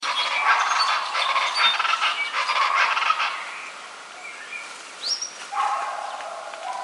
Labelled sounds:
West Mexican Chachalaca (Ortalis poliocephala)
- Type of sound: song
- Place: La Alberca, Uruapan, Michoacán, Mexico
- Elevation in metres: 2100
- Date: 2013-06-02 09:00